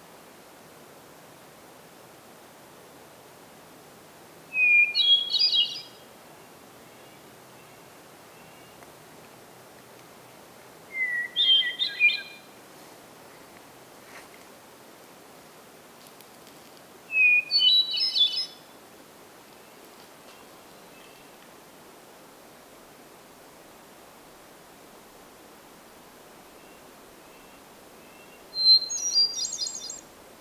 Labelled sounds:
Hermit Thrush (Catharus guttatus)
- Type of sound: song